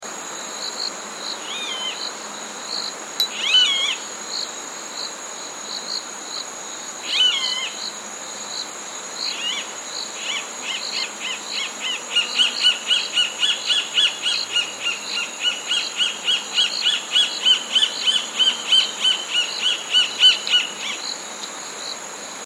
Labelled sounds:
Roadside Hawk (Rupornis magnirostris)
- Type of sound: call
- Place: Puntarenas, Costa Rica
- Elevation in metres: 260
- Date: 2012-08-18 13:30